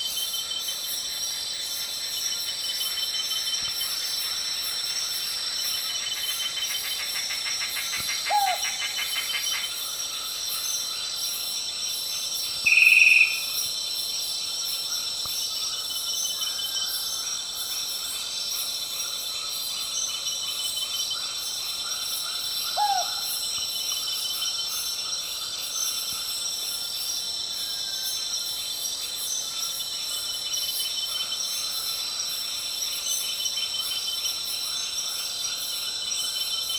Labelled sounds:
Sunda Scops Owl (Otus lempiji)
- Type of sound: song